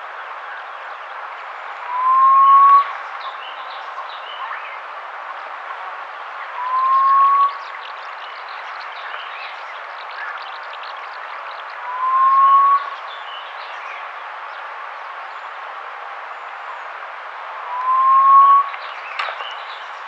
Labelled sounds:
Hill Partridge (Arborophila torqueola)
- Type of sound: song